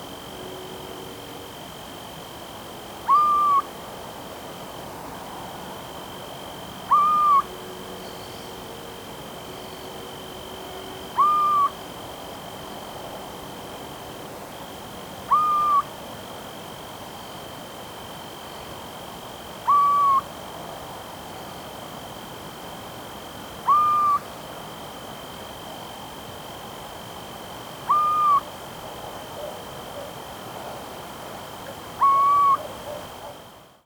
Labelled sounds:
Little Owl (Athene noctua)
- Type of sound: call